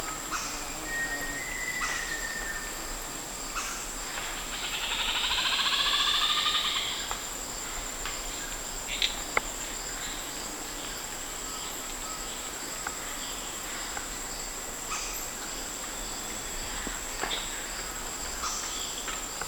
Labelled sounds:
Bolivian Recurvebill (Syndactyla striata)
- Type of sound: song
- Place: Serranía Sadiri, Madidi NP, La Paz, Bolivia
- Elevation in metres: 900
- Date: 2021-10-28 18:25